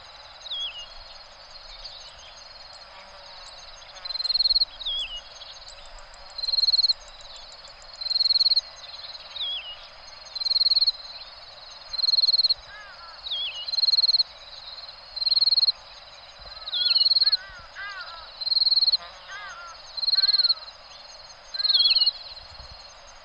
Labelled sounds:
Long-legged Pipit (Anthus pallidiventris)
- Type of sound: song
- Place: Oban, Djambala, Plateaux, Congo (Brazzaville)
- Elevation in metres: 340
- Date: 2023-04-26 08:00